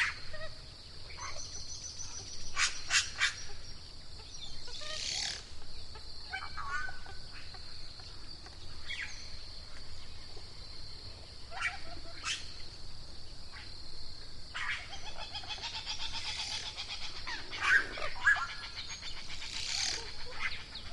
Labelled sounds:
Red-rumped Cacique (Cacicus haemorrhous)